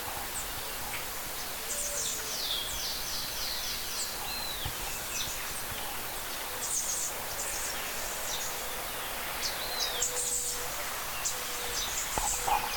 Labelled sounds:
Black-faced Grassquit (Melanospiza bicolor)
- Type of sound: song
- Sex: male
- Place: Castries, St. Lucia, St Lucia
- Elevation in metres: 45
- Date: 1994-04-23